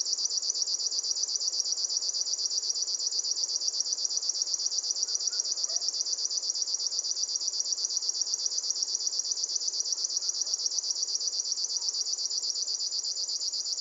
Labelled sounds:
River Warbler (Locustella fluviatilis)
- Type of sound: song